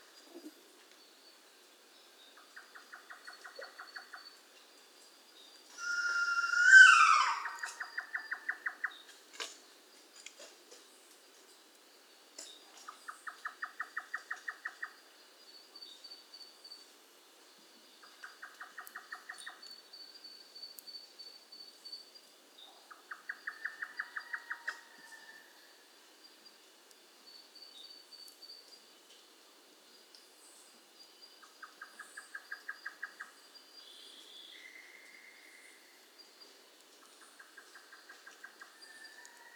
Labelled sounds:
Brown Wood Owl (Strix leptogrammica)
- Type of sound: call